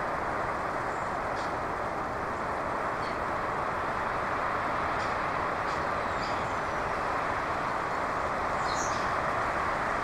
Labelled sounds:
Common Starling (Sturnus vulgaris)
- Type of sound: song